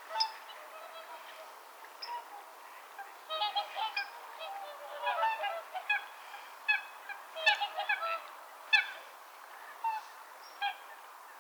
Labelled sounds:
Whooper Swan (Cygnus cygnus)